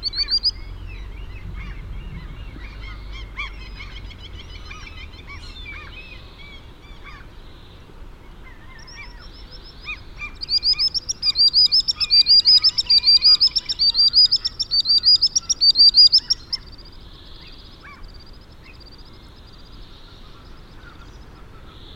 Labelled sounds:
Common Sandpiper (Actitis hypoleucos)